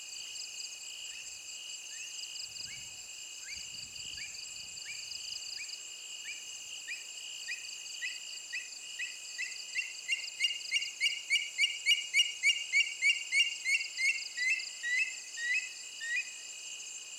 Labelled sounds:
Indian Stone-curlew (Burhinus indicus)
- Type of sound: song
- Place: eBird hotspot: Baan Maka Nature Lodge, Kaeng Krachan, Thailand
- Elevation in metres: 130
- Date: 2023-02-09 18:55